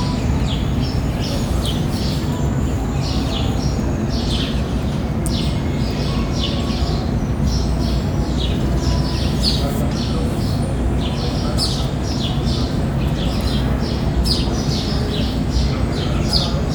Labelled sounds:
House Sparrow (Passer domesticus)
- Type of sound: call